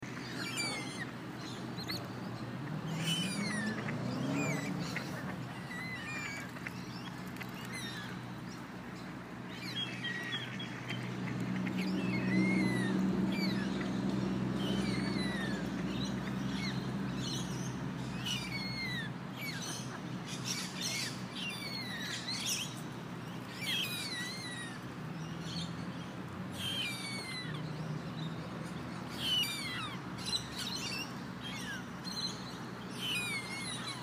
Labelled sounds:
Dusky Moorhen (Gallinula tenebrosa)
- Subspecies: tenebrosa
- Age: juvenile
- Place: Essendon, Victoria, Australia
- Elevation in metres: 60
- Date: 2014-04-18 11:30
- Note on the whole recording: A pair of juveniles calling while swimming on a pond in a park